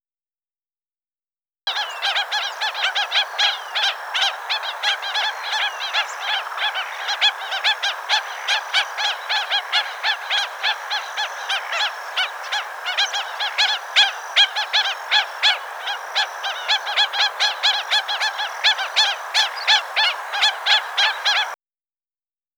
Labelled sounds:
Pied Stilt (Himantopus leucocephalus)
- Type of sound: flight call
- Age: adult
- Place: Gillman, City of Port Adelaide Enfield, South Australia, Australia
- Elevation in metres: 0
- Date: 2022-10-08 17:10
- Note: High Pass filter 400hrz to 12db. Wetland habitat created for stormwater management purposes. Series of ponds of various depths with exposed muddy banks . Eleven focal birds were initially roosting on a sand bank before they were spooked when they took flight and began singing as the flock rose in altitude with a swirling fashion. Birds soon resettled and became quiet once the threat (human?) had passed